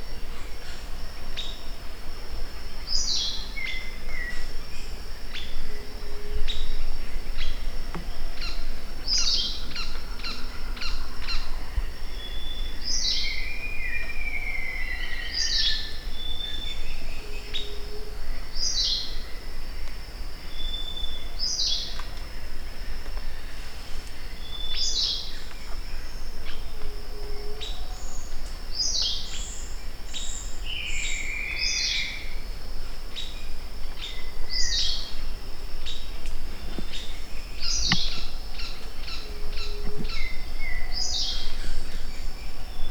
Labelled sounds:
Ochre-bellied Flycatcher (Mionectes oleagineus)
- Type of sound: song